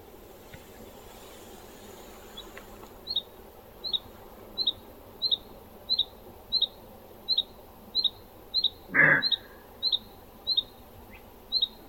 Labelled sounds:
Bluethroat (Luscinia svecica)
- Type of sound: song